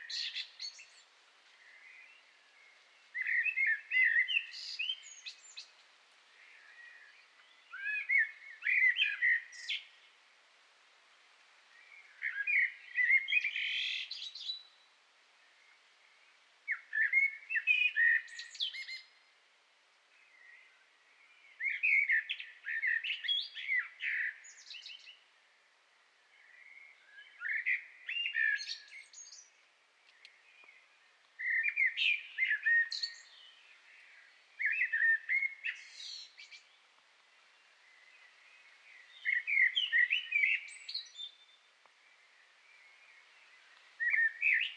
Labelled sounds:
Common Blackbird (Turdus merula)
- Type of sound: song